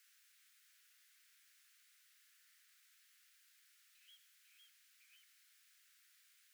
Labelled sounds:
Water Rail (Rallus aquaticus)
- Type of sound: nocturnal flight call
- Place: Osona (near Prats de Lluçanès), Barcelona, Catalunya, Spain
- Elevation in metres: 700
- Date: 2020-04-06 22:43